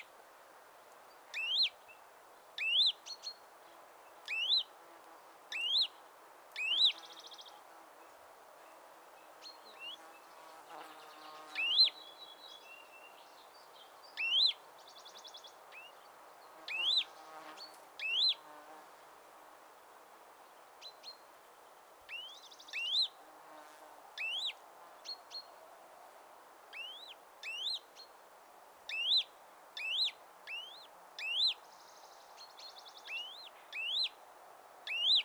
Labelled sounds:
Western Bonelli's Warbler (Phylloscopus bonelli)
- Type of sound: call